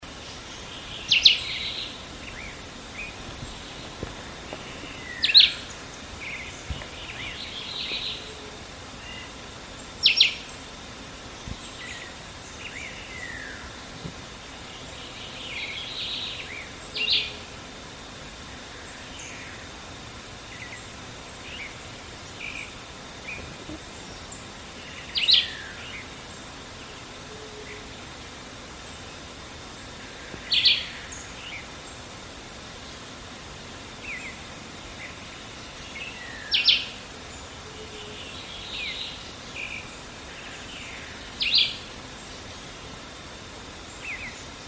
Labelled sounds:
Chivi Vireo (Vireo chivi)
- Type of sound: song-like call
- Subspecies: chivi
- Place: Salta: Quebrada de la Horqueta 3, Argentina
- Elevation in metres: 1100
- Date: 2022-12-18 07:30